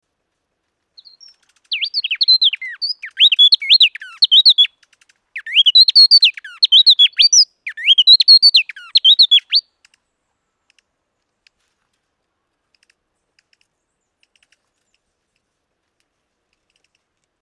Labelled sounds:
Hermit Wood Wren (Henicorhina anachoreta)
- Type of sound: call, song
- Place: San Lorenzo Ridge, Santa Marta Mountains, Colombia
- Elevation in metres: 2600
- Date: 2014-01-24 09:00
- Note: response to playback from the same pair as in XC165606